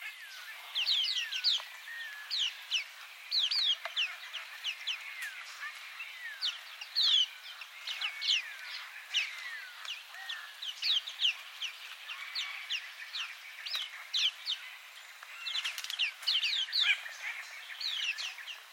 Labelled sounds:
Kirk's White-eye (Zosterops kirki)
- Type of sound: call
- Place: Oichili, Ngazidja, Comoros
- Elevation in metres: 1900
- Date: 2017-10-11 10:00